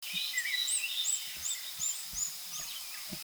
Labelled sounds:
Golden-spangled Piculet (Picumnus exilis)
- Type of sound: call
- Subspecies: exilis
- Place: RPPN Estação Veracel, Porto Seguro, Bahia, Brazil
- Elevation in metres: 90
- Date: 2016-09-08 07:00
- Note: FCF01816 - Fonoteca Casa da Floresta